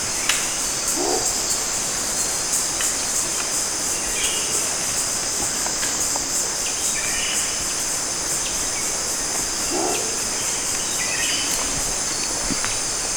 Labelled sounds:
Green Imperial Pigeon (Ducula aenea)
- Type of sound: call
- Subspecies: andamanica
- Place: Chidiya Tapu, half way along road, South Andaman, India
- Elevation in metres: 110
- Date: 2022-03-13 14:05